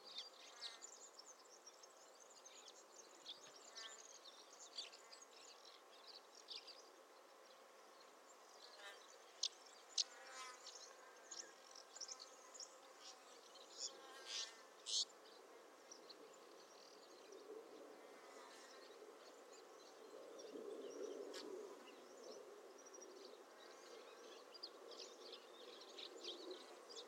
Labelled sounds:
Eurasian Crag Martin (Ptyonoprogne rupestris)
- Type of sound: flight call, subsong
- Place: El Garraf (near Sitges), Barcelona, Catalunya, Spain
- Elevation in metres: 200
- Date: 2020-01-31 11:39